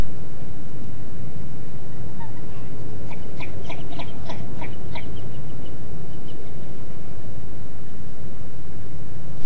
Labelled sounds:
Northern Shoveler (Spatula clypeata)
- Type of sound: nocturnal flight call
- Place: Tacumshane, Wexford, County Wexford, Ireland
- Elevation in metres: 0
- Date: 2022-04-17 02:00